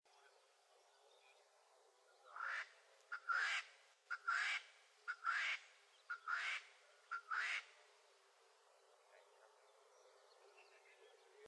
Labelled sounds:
Double-spurred Spurfowl (Pternistis bicalcaratus)
- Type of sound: song
- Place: Sidi Yahya Zaer, Morocco
- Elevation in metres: 280
- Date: 2016-05-01 06:35